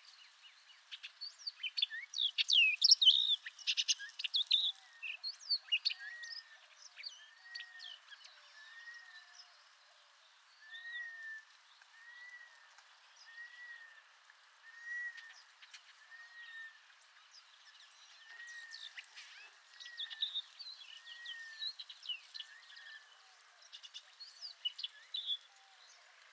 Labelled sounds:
Orchard Oriole (Icterus spurius)
- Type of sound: song